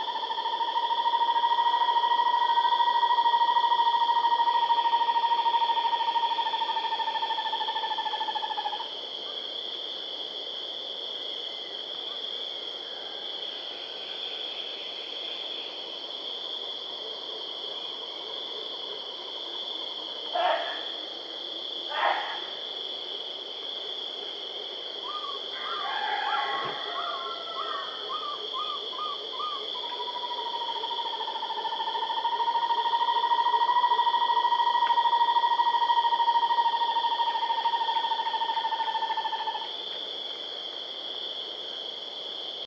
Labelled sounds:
Asian Barred Owlet (Glaucidium cuculoides)
- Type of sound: song